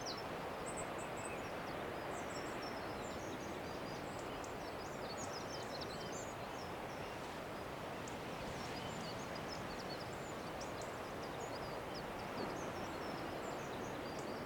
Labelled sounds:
Eurasian Wren (Troglodytes troglodytes)
- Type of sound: song